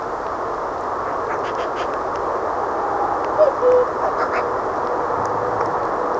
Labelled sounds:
Common Cuckoo (Cuculus canorus)
- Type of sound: call, nocturnal flight call, song
- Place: Forêt de Sénart (near Montgeron), Essonne, Île-de-France, France
- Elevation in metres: 90
- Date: 2021-04-29 02:41
- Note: A male in flight, calls and song at 2h41. First time here for this species during night migration